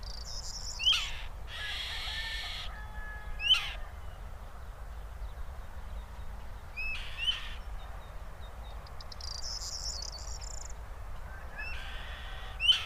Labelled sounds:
Black-winged Kite (Elanus caeruleus)
- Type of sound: alarm call